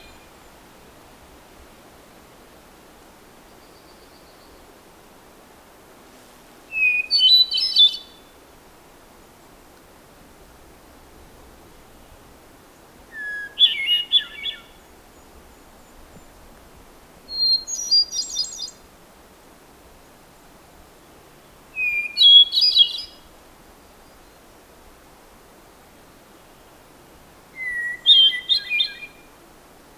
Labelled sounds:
Hermit Thrush (Catharus guttatus)
- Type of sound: song